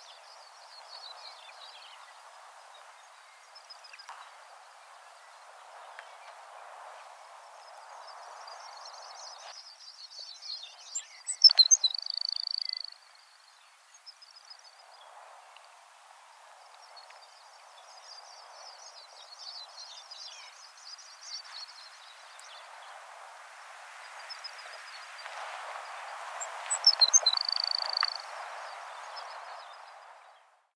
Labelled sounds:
Baird's Sparrow (Centronyx bairdii)
- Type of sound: song